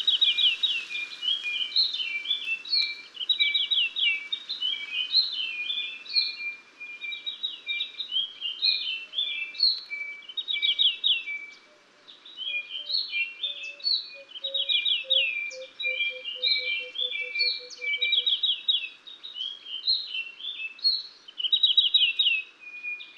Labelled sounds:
Red-capped Crombec (Sylvietta ruficapilla)
- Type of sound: song
- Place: Mutinondo Wilderness area, Northern Province, Zambia
- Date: 2016-09-12 09:00